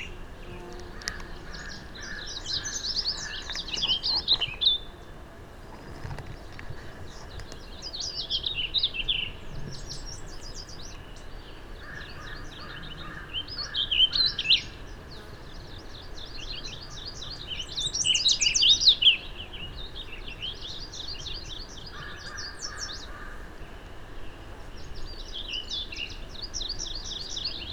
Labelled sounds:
Warbling Vireo (Vireo gilvus)
- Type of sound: song